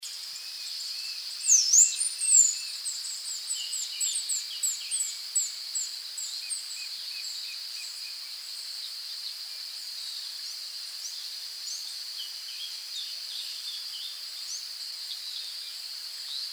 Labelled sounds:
Half-collared Sparrow (Arremon semitorquatus)
- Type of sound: song
- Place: Ubatuba. Fazenda Cambucá, Brazil
- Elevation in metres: 20
- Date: 1998-01-11 06:25
- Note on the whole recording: thick undergrowth and vine-covered trees in waterlogged forest beside stream